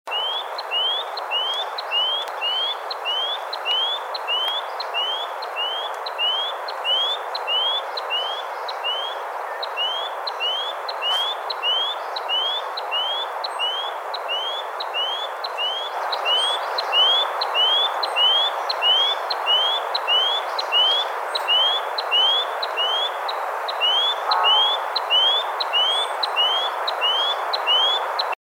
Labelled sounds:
Przevalski's Nuthatch (Sitta przewalskii)
- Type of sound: song
- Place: Gaodianzi, Rilong, Sichuan, China
- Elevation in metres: 3500
- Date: 2013-05-30 14:00